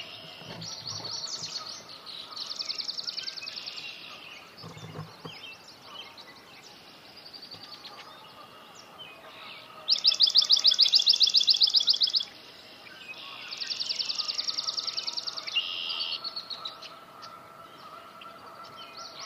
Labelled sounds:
Swamp Sparrow (Melospiza georgiana)
- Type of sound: song